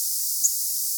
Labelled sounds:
Myrtle Warbler (Setophaga coronata)
- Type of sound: flight call
- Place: Sandy Hook, Monmouth Co., NJ, United States
- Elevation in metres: 0
- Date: 2021-12-30 07:30
- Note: Maritime environment